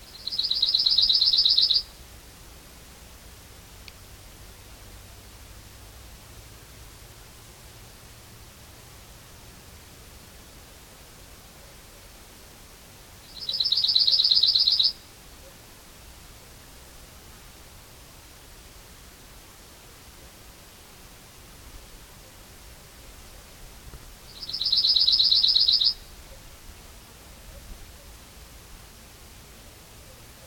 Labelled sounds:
Cirl Bunting (Emberiza cirlus)
- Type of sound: song